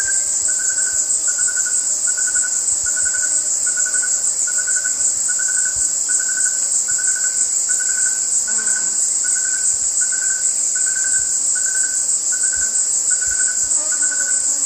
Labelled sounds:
Green Tinkerbird (Pogoniulus simplex)
- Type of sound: song